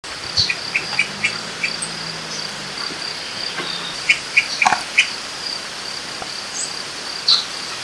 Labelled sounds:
Red-crowned Ant Tanager (Habia rubica)
- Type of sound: song
- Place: Trilha dos Tucanos, Tapirai, São Paulo, Brazil
- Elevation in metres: 750
- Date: 2018-09-08 12:35